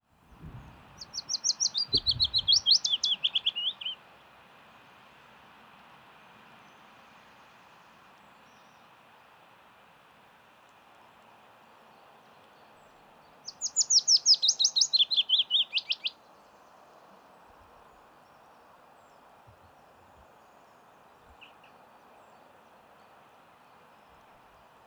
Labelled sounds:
Willow Warbler (Phylloscopus trochilus)
- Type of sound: song
- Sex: male
- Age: adult
- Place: King's Lynn and West Norfolk District (near South Wootton), Norfolk, England, United Kingdom
- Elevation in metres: 30
- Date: 2023-04-11 10:00
- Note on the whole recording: Singing whilst feeding amongst willow scrub